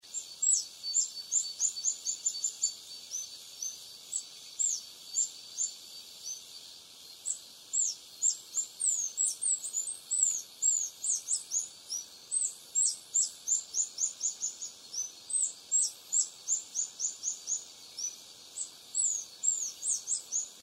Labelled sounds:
Reddish Hermit (Phaethornis ruber)
- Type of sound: song
- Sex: female, male
- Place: Estação Ecológica de Murici, Alagoas, Brazil
- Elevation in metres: 110
- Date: 2015-11-26 09:00